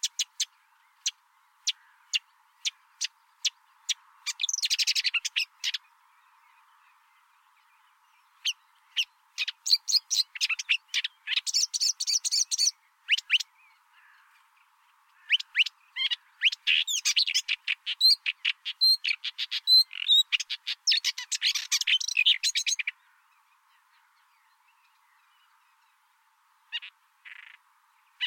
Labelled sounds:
Marsh Warbler (Acrocephalus palustris)
- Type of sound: song